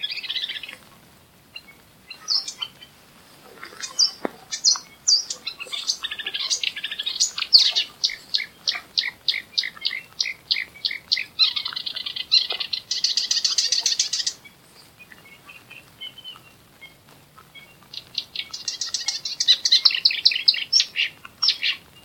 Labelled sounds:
Marsh Warbler (Acrocephalus palustris)
- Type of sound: song